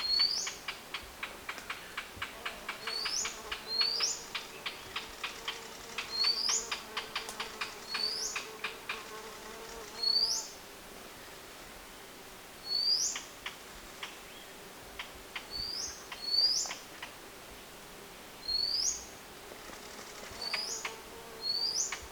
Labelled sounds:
Spot-throat (Modulatrix stictigula)
- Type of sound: call